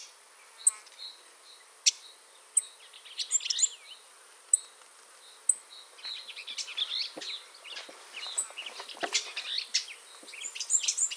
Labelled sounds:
Five-striped Sparrow (Amphispizopsis quinquestriata)
- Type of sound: alarm call